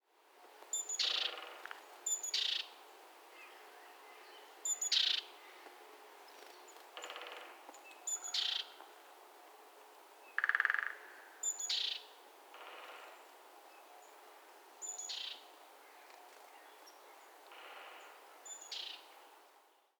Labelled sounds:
Great Tit (Parus major)
- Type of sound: call
- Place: Gemeinde Schlins (near Schlins), Feldkirch, Vorarlberg, Austria
- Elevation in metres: 550
- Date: 2022-02-20 08:50